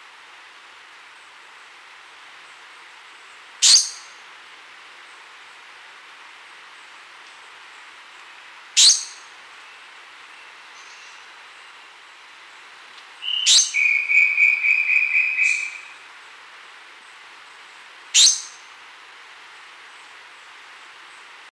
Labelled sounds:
Black-cheeked Gnateater (Conopophaga melanops)
- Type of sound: call